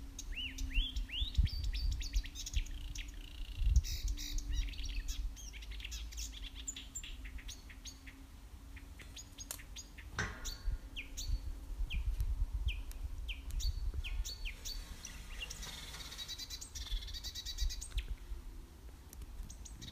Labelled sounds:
Marsh Warbler (Acrocephalus palustris)
- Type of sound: song